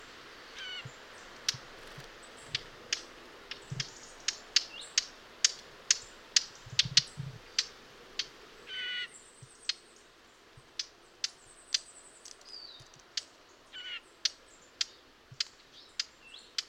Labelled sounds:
Eurasian Blackcap (Sylvia atricapilla)
- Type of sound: call
- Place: Oxsta, Sundsvall, Västernorrlands län, Sweden
- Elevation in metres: 20
- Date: 2021-08-06 05:30
- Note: same individual as XC668774